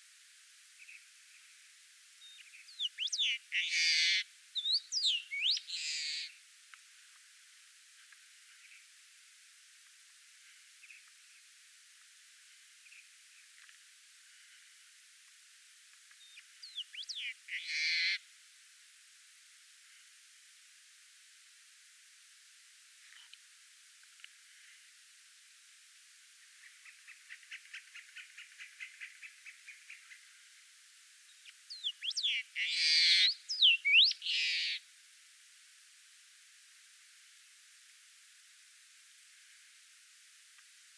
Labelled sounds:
Long-tailed Meadowlark (Leistes loyca)
- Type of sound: song